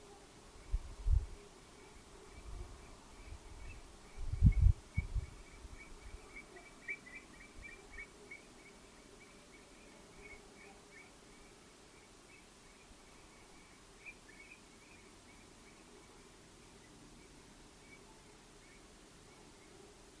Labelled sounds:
Pied Avocet (Recurvirostra avosetta)
- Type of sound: flight call, nocturnal flight call
- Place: Great Britain (near Roughton), Norfolk, England, United Kingdom
- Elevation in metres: 40
- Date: 2020-04-10 02:30